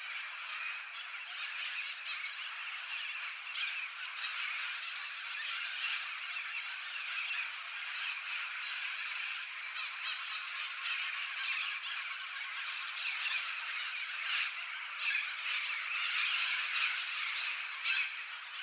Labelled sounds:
Moss-backed Sparrow (Arremon dorbignii)
- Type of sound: song